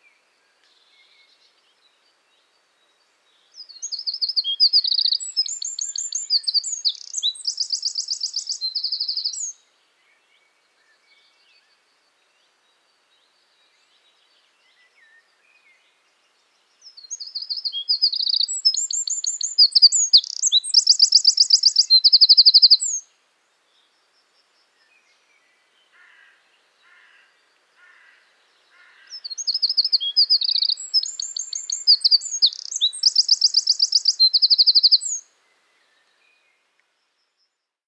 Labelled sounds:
Eurasian Wren (Troglodytes troglodytes)
- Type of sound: song